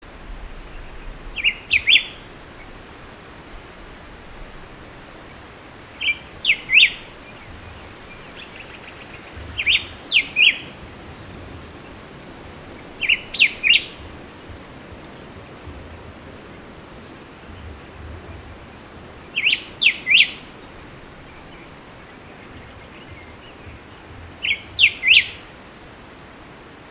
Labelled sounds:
Black-whiskered Vireo (Vireo altiloquus)
- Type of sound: song
- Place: Puerto Plata, Dominican Republic
- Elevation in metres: 60
- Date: 2015-01-24 12:00